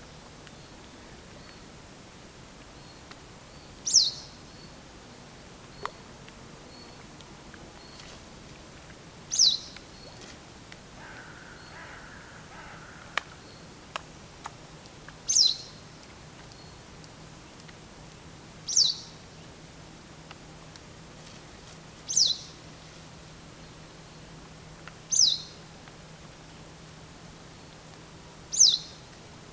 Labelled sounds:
White Wagtail (Motacilla alba)